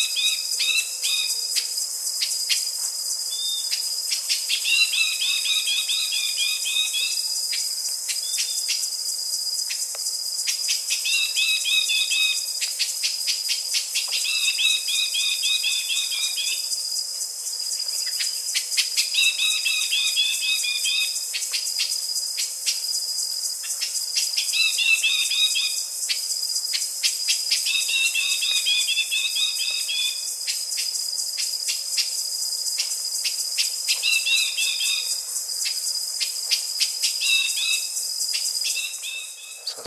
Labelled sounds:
Red-crowned Ant Tanager (Habia rubica)
- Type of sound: call